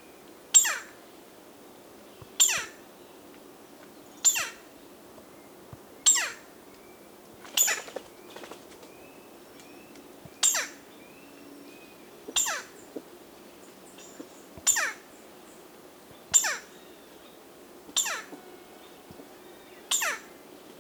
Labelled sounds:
Robust Woodpecker (Campephilus robustus)
- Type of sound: call